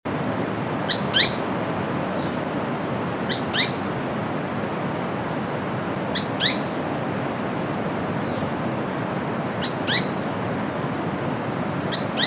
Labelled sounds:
Azara's Spinetail (Synallaxis azarae)
- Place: PNN Picachos, río Pato cuenca alta, Colombia
- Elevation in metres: 1300
- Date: 1997-11-01